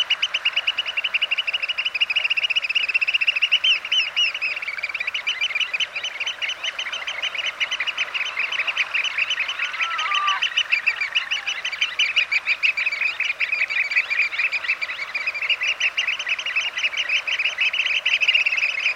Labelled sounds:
Eurasian Oystercatcher (Haematopus ostralegus)
- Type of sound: call